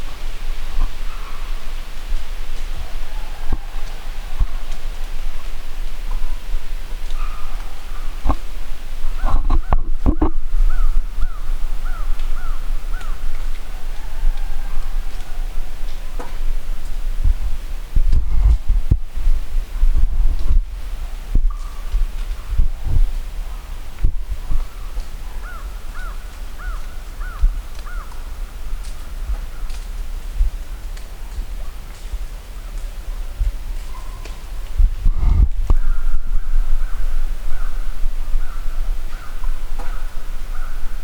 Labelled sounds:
Wild Turkey (Meleagris gallopavo)
- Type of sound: call